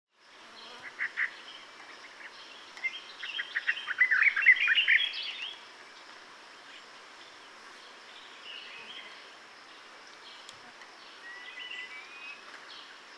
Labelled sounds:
Little Greenbul (Eurillas virens)
- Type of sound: song
- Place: Kabompo gorge, North-Western province, Zambia
- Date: 2019-09-16 17:00